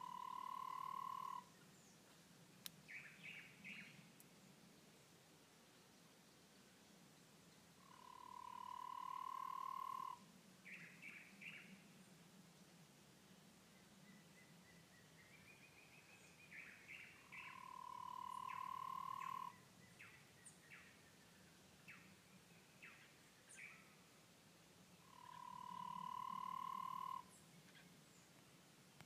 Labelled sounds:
White-breasted Tapaculo (Eleoscytalopus indigoticus)
- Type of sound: song